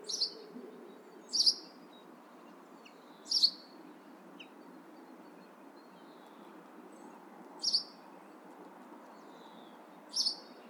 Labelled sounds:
House Sparrow (Passer domesticus)
- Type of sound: call